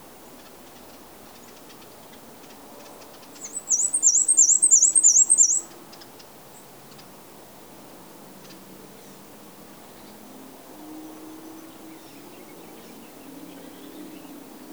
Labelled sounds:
Black-and-white Warbler (Mniotilta varia)
- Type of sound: song